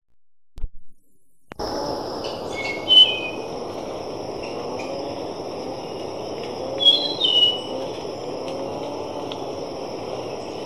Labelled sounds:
Speckled Nightingale-Thrush (Catharus maculatus)
- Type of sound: song
- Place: Distrito Metropolitano de Quito, Pichincha, Ecuador
- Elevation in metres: 1400
- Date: 2013-01-23 10:30